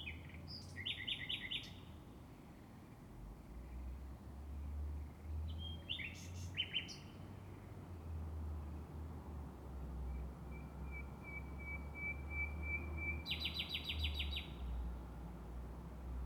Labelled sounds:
Common Nightingale (Luscinia megarhynchos)
- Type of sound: song